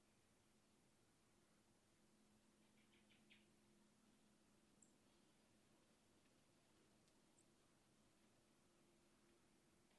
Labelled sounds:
Ring Ouzel (Turdus torquatus)
- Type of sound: nocturnal flight call
- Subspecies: torquatus
- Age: adult
- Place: Great Britain (near Darley Dale), Derbyshire, England, United Kingdom
- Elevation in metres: 100
- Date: 2020-04-03 00:14